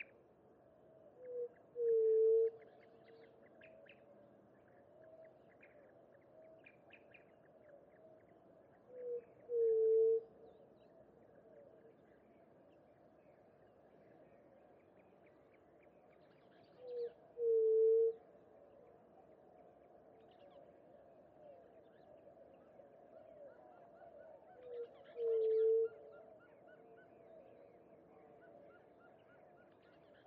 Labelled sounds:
White-tipped Dove (Leptotila verreauxi)
- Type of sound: song